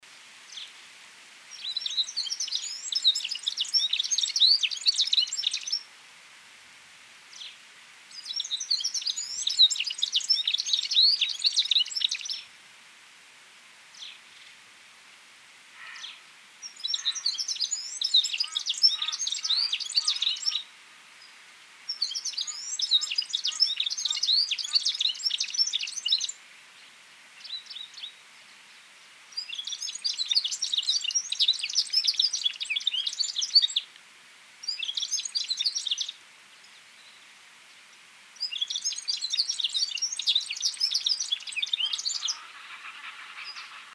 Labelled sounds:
Cape Canary (Serinus canicollis)
- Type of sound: song
- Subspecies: canicollis
- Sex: male
- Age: adult
- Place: Houdenbek Farm campsite, Breede River DC, Cape Winelands, Western Cape, South Africa
- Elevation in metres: 1000
- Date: 2019-10-22 06:49